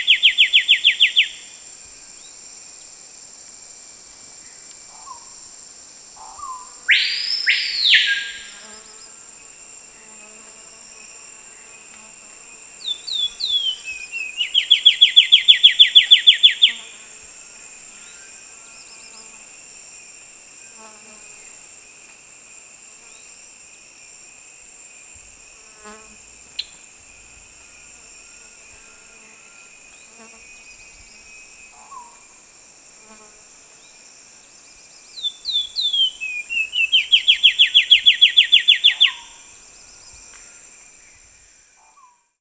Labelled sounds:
Riverbank Warbler (Myiothlypis rivularis)